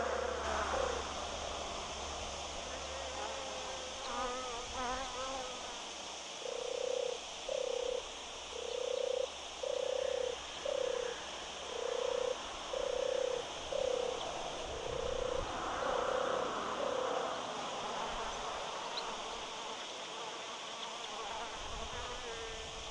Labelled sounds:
European Turtle Dove (Streptopelia turtur)
- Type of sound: song